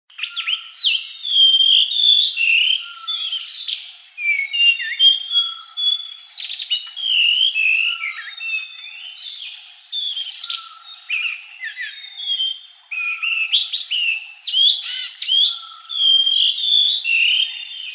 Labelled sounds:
White-tailed Flycatcher (Cyornis concretus)
- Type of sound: song
- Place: Cuc Phuong National Park, Vietnam
- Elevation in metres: 500
- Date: 2010-03-20